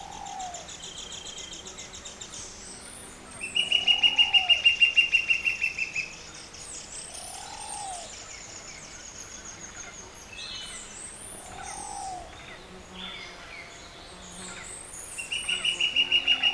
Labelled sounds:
Western Fire-eye (Pyriglena maura)